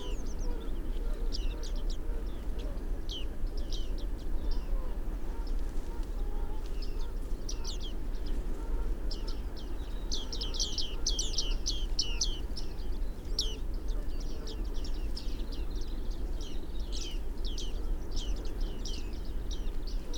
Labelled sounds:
Bearded Reedling (Panurus biarmicus)
- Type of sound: call